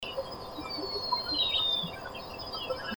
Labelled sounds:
Sharpbill (Oxyruncus cristatus)
- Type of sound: song
- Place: RPPN Galheiro, Perdizes, MG, Brazil
- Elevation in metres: 800
- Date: 2002-12-22